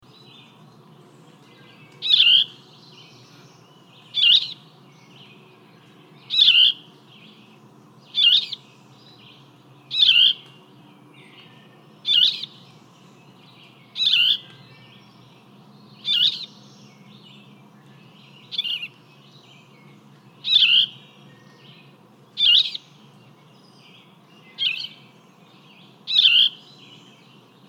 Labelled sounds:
Yellow-throated Vireo (Vireo flavifrons)
- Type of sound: song
- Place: Skinner State Park (near Hadley), Hampshire County, Massachusetts, United States
- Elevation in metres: 280
- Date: 2019-05-31 09:30